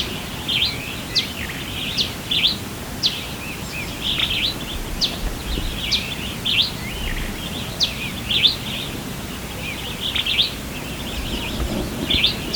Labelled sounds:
Chilean Elaenia (Elaenia chilensis)
- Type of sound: dawn song